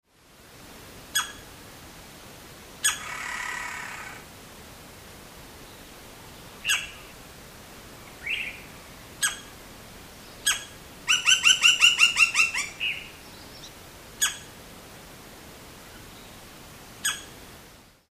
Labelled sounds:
Lineated Woodpecker (Dryocopus lineatus)
- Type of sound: Alarm, churr, and song
- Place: Lamanai Outpost Lodge, Belize
- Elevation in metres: 20
- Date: 2011-03-31
- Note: Bird was poking its head ot of a nest hole near a maintenance area